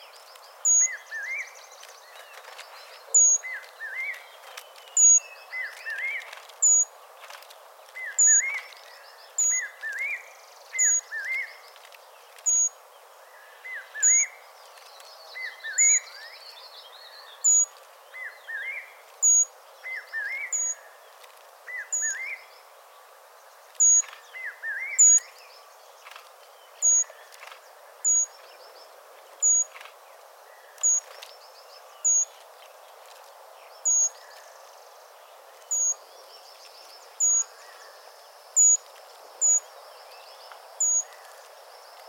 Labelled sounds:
Bar-tailed Treecreeper (Certhia himalayana)
- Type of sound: call